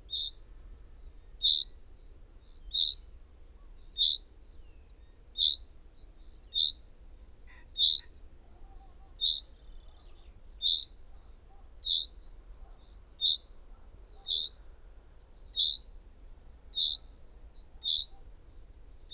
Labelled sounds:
Common Chaffinch (Fringilla coelebs)
- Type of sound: call